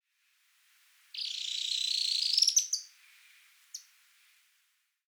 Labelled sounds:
Cream-winged Cinclodes (Cinclodes albiventris)
- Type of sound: call
- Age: adult
- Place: Putre, Chile
- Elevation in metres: 3500
- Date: 2023-10-23 05:30
- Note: ZOOM0001 - Churrete de alas crema 3 - llamado.wav